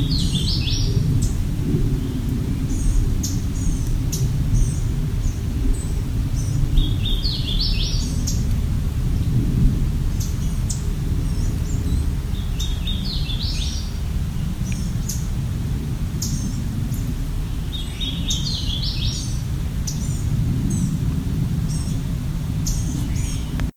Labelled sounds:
Worm-eating Warbler (Helmitheros vermivorum)
- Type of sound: call